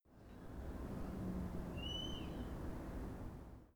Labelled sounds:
Water Rail (Rallus aquaticus)
- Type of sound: flight call, nocturnal flight call
- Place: Tarnos, Landes, Nouvelle-Aquitaine, France
- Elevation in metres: 40
- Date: 2019-03-01 20:00